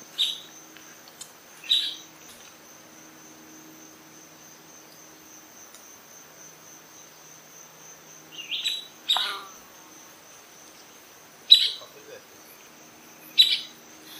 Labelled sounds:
White-spotted Woodpecker (Veniliornis spilogaster)
- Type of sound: call
- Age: adult
- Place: Itapoá, Santa Catarina, Brazil
- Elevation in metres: 20
- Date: 2020-02-14 9:57